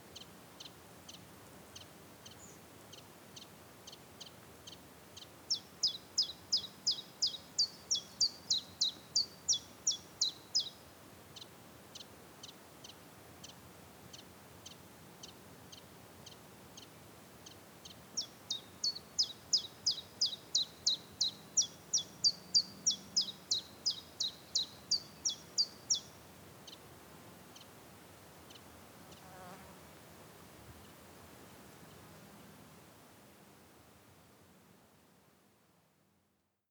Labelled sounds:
Common Chiffchaff (Phylloscopus collybita)
- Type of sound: song